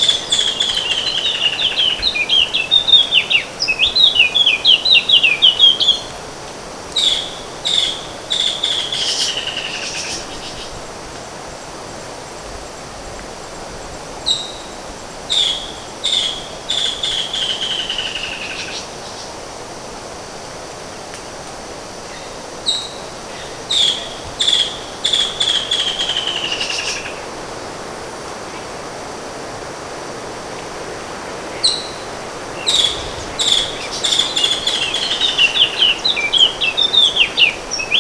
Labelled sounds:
Mangrove Kingfisher (Halcyon senegaloides)
- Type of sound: song